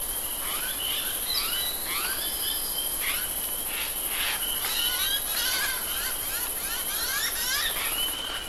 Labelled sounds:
Black-collared Jay (Cyanolyca armillata)
- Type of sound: call
- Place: Dinira National Park, Lara 2400 -, Venezuela
- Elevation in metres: 2600
- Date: 2000-07-23 08:00